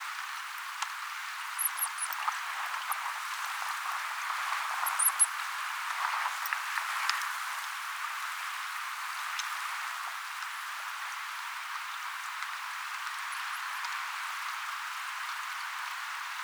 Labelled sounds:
New Zealand Rockwren (Xenicus gilviventris)
- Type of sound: call
- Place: SW of Harris Saddle, New Zealand
- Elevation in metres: 1200
- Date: 2019-12-28 11:00